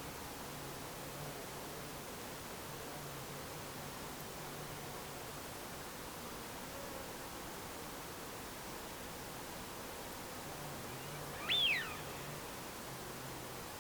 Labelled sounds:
Eurasian Wigeon (Mareca penelope)
- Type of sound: song